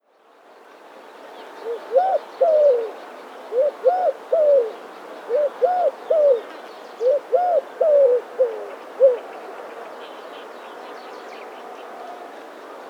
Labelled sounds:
Burmese Collared Dove (Streptopelia xanthocycla)
- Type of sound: song
- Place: Nyaung-U, Mandalay Region, Myanmar
- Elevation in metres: 70
- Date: 2019-11-19 17:13